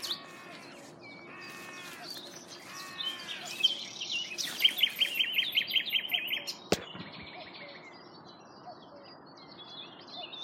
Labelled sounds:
Common Nightingale (Luscinia megarhynchos)
- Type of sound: song